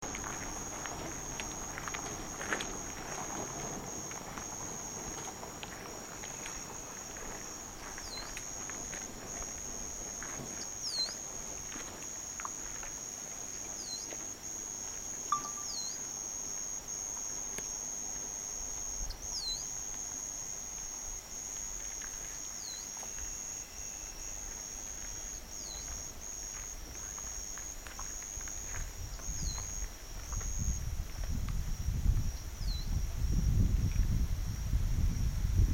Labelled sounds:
Spot-tailed Nightjar (Hydropsalis maculicaudus)
- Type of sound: song
- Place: San Isidro, Santa Cruz de Yojoa, Departamento de Cortés, Honduras
- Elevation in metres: 650
- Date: 2017-05-28 18:50